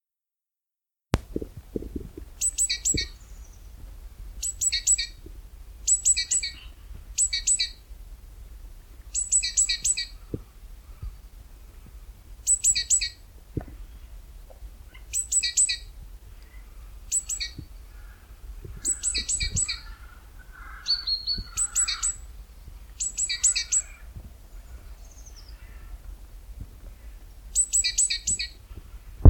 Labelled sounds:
Great Tit (Parus major)
- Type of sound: call
- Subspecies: major
- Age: adult
- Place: Roblín Forest, Roblín, Prague-West District, Central Bohemian Region, Czech Republic
- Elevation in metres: 390
- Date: 2022-03-06 09:30
- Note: Mixed forest, noise filter used